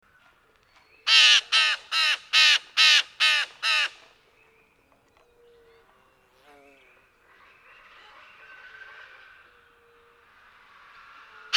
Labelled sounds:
Purplish-backed Jay (Cyanocorax beecheii)
- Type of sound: call
- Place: Pichilingue Road, Sinaloa, Mexico
- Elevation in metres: 190
- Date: 2015-06-02 08:00
- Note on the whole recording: calls from a single bird sitting near the top of a tall tree in dense thornscrub mixed with some tropical dry forest. Later the same bird was seeing carrying food, so I suspect we were near a nest